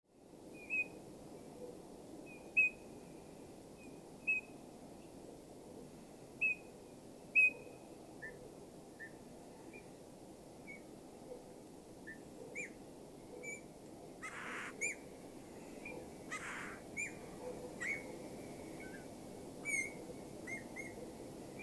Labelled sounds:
Eurasian Bullfinch (Pyrrhula pyrrhula)
- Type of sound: song
- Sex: male
- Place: Hosbjor, Ringsaker, County of Hedmark, Norway
- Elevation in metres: 520
- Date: 2013-03-17 14:00
- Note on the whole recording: No modifications, intervals are authentic